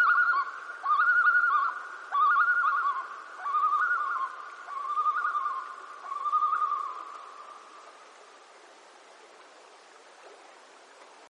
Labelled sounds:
Common Loon (Gavia immer)
- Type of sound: call